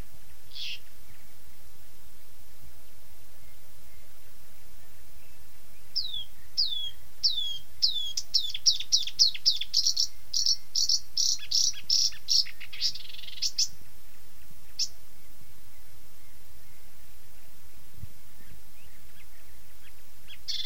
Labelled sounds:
Marsh Warbler (Acrocephalus palustris)
- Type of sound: song